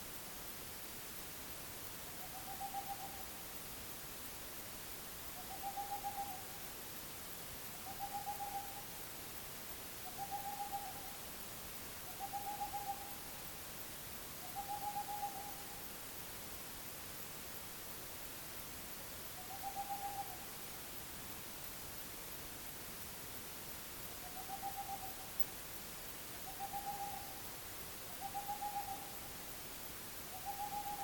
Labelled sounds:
Boreal Owl (Aegolius funereus)